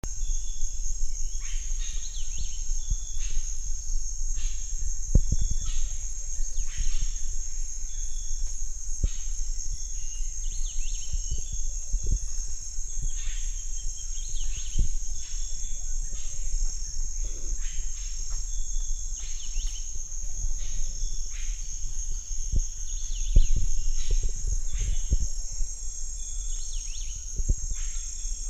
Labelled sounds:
Grey-winged Trumpeter (Psophia crepitans)
- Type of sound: call
- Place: Presidente Figueiredo, Amazonas, Brazil
- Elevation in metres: 40
- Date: 2010-09-30 09:00